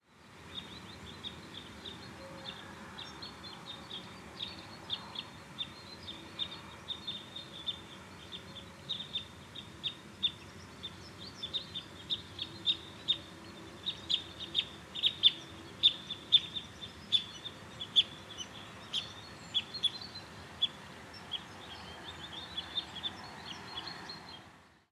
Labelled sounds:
Parrot Crossbill (Loxia pytyopsittacus)
- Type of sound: flight call
- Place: Kåddis, Umeå, Västerbottens län, Sweden
- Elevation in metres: 60
- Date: 2022-08-22 07:00